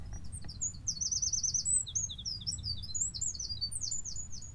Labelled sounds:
Eurasian Wren (Troglodytes troglodytes)
- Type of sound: song
- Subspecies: troglodytes
- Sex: male
- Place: Flat Holm Helipad, Cardiff, Wales, United Kingdom
- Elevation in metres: 20
- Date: 2017-08-12 09:00